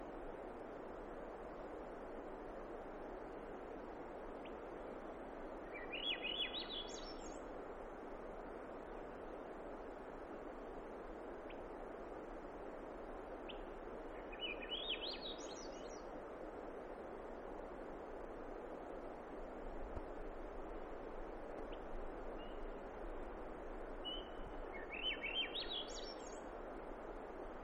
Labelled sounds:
Swainson's Thrush (Catharus ustulatus)
- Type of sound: song
- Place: Walker Lake North, Alaska, United States
- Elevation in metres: 214
- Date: 2014-07-03